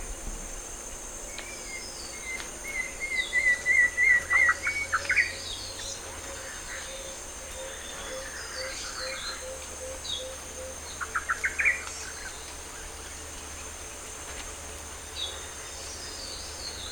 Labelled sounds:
Kemp's Longbill (Macrosphenus kempi)
- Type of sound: song
- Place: Kakum NP, Ghana
- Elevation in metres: 140
- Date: 2018-02-04 09:00